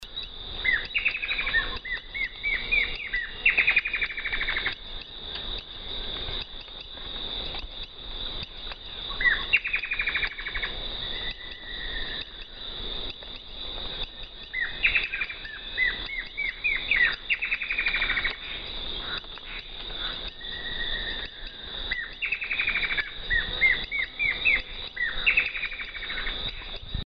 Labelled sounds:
Blackish Antbird (Cercomacroides nigrescens)
- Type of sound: call, song
- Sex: female, male
- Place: Porto Velho, Rondônia, Brazil
- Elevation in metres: 100
- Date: 2011-10-11 07:30